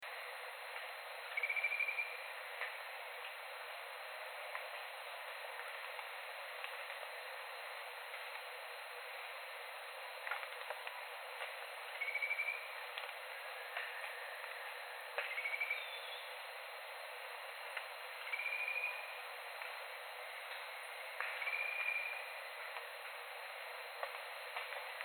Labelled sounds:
Zimmer's Tody-Tyrant (Hemitriccus minimus)
- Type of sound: song
- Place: Machadinho d'Oeste, Rondônia, Brazil
- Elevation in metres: 120
- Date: 2014-01-26 09:30